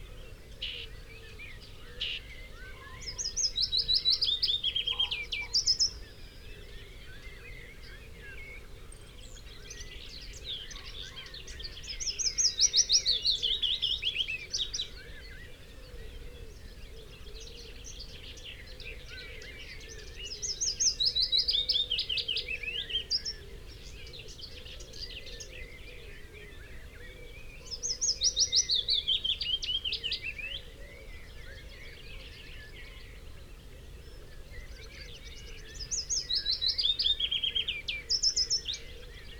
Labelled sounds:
Willow Warbler (Phylloscopus trochilus)
- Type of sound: song